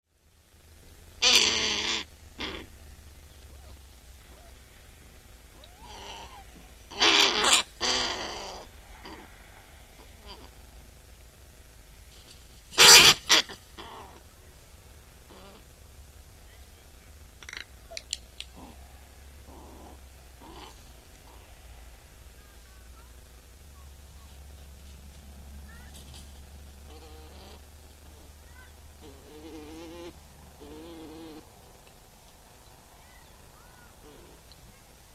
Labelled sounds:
Hooded Crow (Corvus cornix)
- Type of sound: call, wings
- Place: Metsküla rand, Lääneranna vald, Lääne maakond, Estonia
- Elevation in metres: 0
- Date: 2018-01-03 11:26
- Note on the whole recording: Interaction within a feeding party. Many small sounds. Recorded from webcam Metsküla rand, Lihula vald, Laane, Estonia